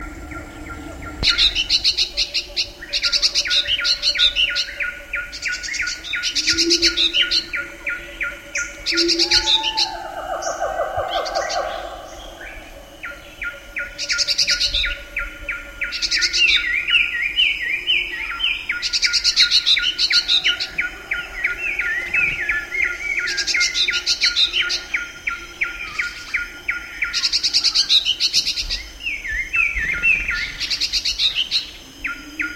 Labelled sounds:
Hairy-backed Bulbul (Tricholestes criniger)
- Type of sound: call
- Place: Sumatra; Way Kambas, Indonesia
- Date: 2000-03-12
- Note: Previously published on AVoCet as AV5695. Certainty: 100%. ID determined by: not specifically indicated; recordist normally sees birds recorded and indicates if any question. GPS: GeoHack. 2nd cut